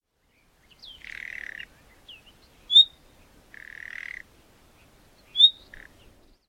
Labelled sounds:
Common Nightingale (Luscinia megarhynchos)
- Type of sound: call
- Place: Badra-Kleiner Eller, Kyffhaeuser, Thueringen, Germany
- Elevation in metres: 230
- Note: in mixed grass- and woodland